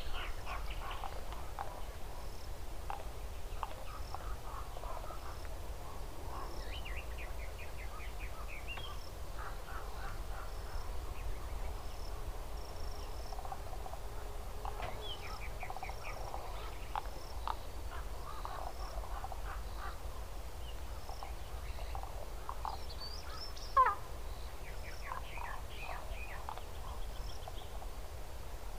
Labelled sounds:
Northern Raven (Corvus corax)
- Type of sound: song